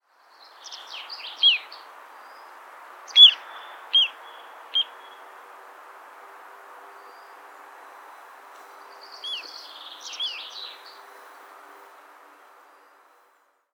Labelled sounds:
Little Ringed Plover (Charadrius dubius)
- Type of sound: alarm call, call
- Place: Sarfvik, Kirkkonummi, Uusimaa, Finland
- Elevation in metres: 30
- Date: 2017-07-02 20:31